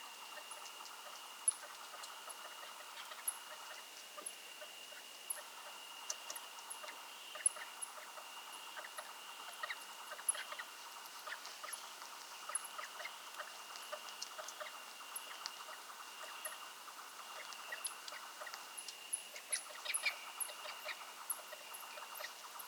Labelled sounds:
Griffon Vulture (Gyps fulvus)
- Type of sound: call